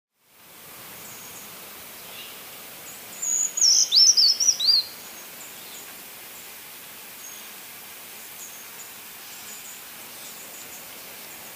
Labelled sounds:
Brown Creeper (Certhia americana)
- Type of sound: call, song
- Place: Super Trail, Madera Canyon, Continental, Arizona, United States
- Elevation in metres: 1800
- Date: 2012-08-07 09:24